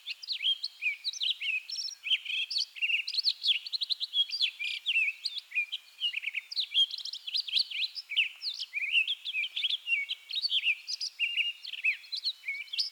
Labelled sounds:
Townsend's Solitaire (Myadestes townsendi)
- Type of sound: song